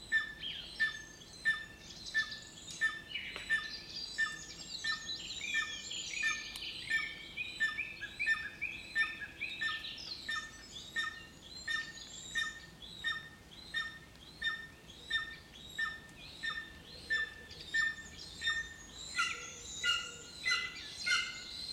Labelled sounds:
Golden Eagle (Aquila chrysaetos)